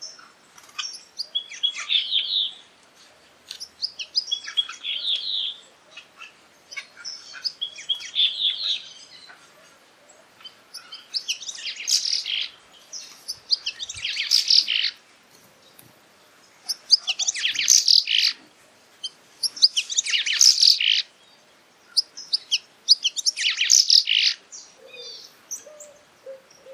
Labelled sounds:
Purple-throated Euphonia (Euphonia chlorotica)
- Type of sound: song
- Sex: male
- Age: adult
- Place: Reserva do Setor Sítio de Recreio Caraíbas-Goiânia, Goiás, Brazil
- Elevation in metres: 750
- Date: 2021-05-26 14:47